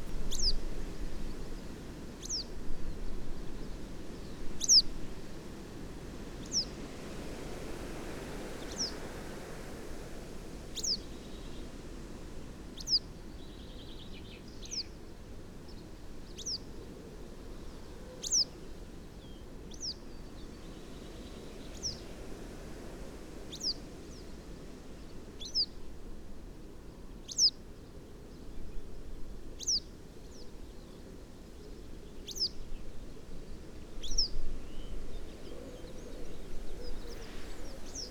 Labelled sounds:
Western Yellow Wagtail (Motacilla flava)